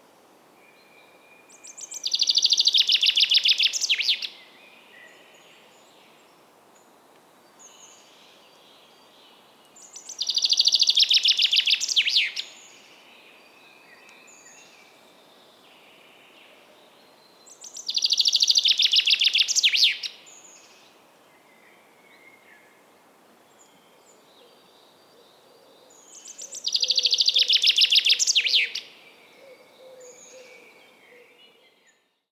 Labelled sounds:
Common Chaffinch (Fringilla coelebs)
- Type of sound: song